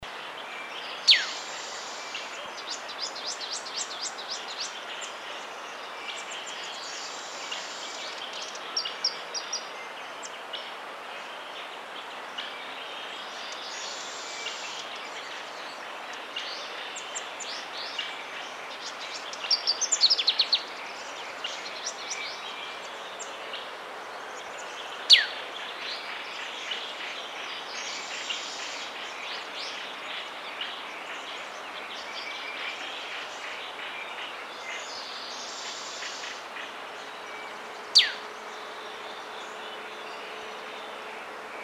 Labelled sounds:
Black-backed Puffback (Dryoscopus cubla)
- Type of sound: call
- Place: Spring Valley, Nairobi, Kenya
- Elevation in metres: 1700
- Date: 1998-10-02 06:45